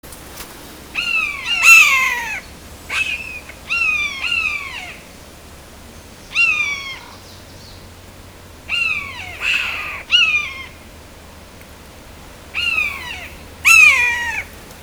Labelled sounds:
Common Buzzard (Buteo buteo)
- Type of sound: alarm call
- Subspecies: vulpinus
- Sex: female, male
- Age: juvenile
- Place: Batyrevskiy rayon, Chuvash Republic, Russian Federation
- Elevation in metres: 150
- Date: 2014-07-22 07:00